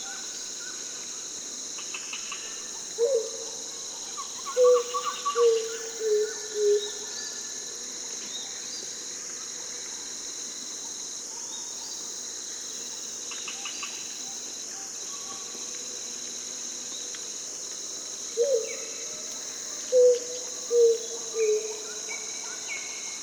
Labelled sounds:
Short-toed Coucal (Centropus rectunguis)
- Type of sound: song
- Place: Borneo Rainforest Lodge, Danum Valley, Sabah, Borneo, Malaysia
- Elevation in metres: 150
- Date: 2013-12-25 08:30